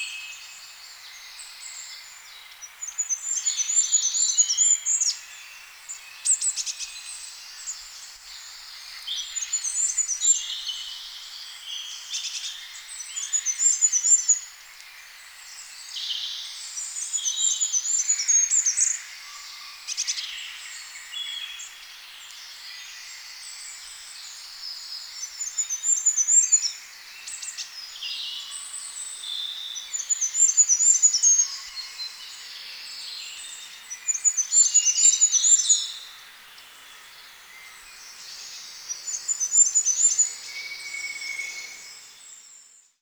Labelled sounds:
Goldcrest (Regulus regulus)
- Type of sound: song